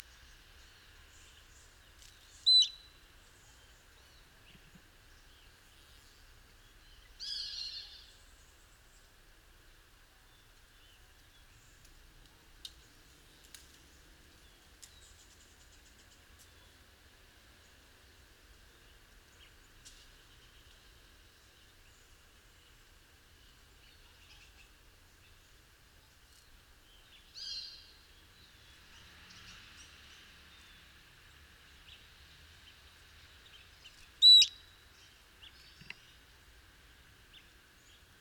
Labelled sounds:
Northern Beardless Tyrannulet (Camptostoma imberbe)
- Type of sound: call
- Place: MEX, Oax, oaxaca Jardin Botanico, Mexico
- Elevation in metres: 1600
- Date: 2020-10-25 11:00
- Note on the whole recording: wildtronics mono amplified, tascam DR05 audacity normalized -10db, aufilter for low noise